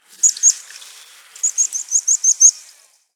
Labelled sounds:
Meadow Pipit (Anthus pratensis)
- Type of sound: call, flight call
- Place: Benahavís, Málaga, Andalucía, Spain
- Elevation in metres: 160
- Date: 2016-03-09 09:00